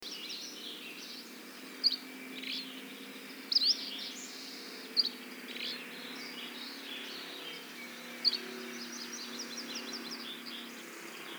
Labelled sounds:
American Dusky Flycatcher (Empidonax oberholseri)
- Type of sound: song
- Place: Cheyenne Mountain State Park, El Paso County, Colorado, United States
- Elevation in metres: 2000
- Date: 2017-06-02 06:27